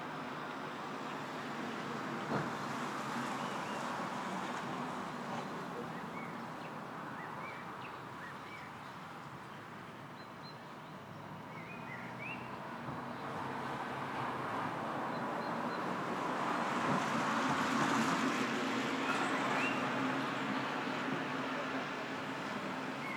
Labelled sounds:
Common Blackbird (Turdus merula)
- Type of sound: song